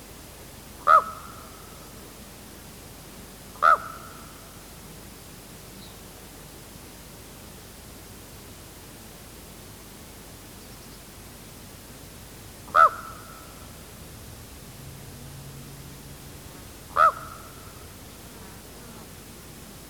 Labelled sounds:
Northern Raven (Corvus corax)
- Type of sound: call